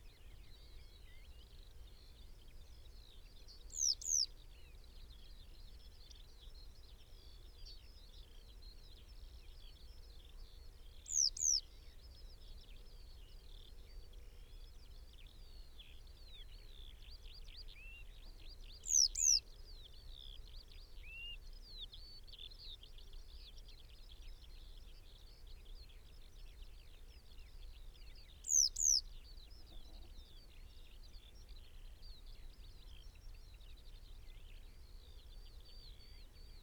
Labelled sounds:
Western Yellow Wagtail (Motacilla flava)